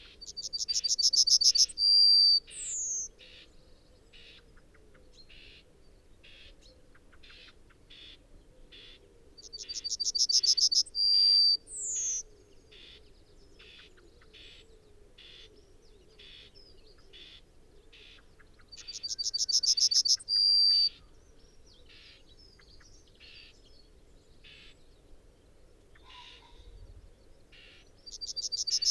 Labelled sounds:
Yellowhammer (Emberiza citrinella)
- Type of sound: song